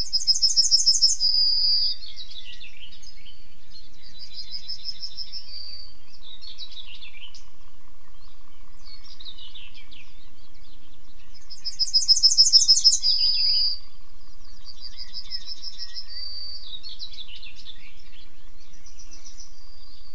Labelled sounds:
Yellowhammer (Emberiza citrinella)
- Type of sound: song